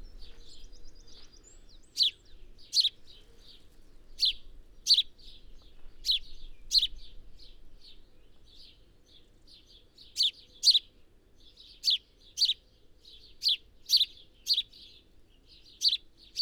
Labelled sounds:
House Sparrow (Passer domesticus)
- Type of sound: song